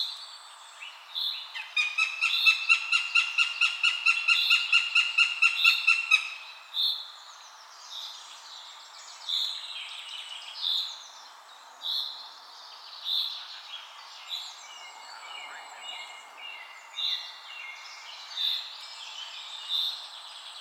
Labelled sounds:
Northern Goshawk (Accipiter gentilis)
- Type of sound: call